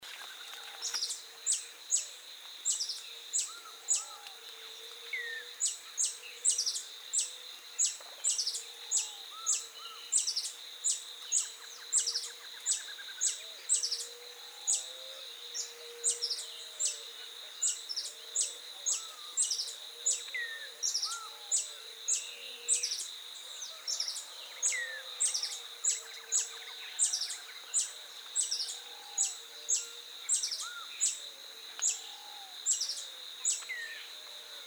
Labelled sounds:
Planalto Hermit (Phaethornis pretrei)
- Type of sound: song
- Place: Quebrada Upaquihua, San Martin dept., Peru
- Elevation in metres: 420
- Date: 2013-06-18 10:30
- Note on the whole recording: Response to playback (of itself) from an unseen bird about 1m up in dense field-edge second growth in semi-deciduous valley